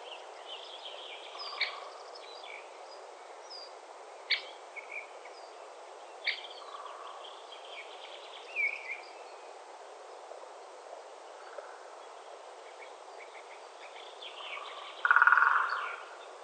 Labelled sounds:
Great Spotted Woodpecker (Dendrocopos major)